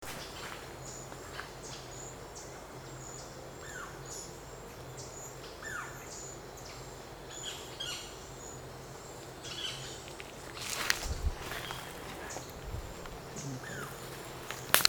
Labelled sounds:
Chestnut-colored Woodpecker (Celeus castaneus)
- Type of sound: call
- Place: Río Santiago Nature Resort, Masica, Atlántida, Honduras
- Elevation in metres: 160
- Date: 2017-10-07 08:00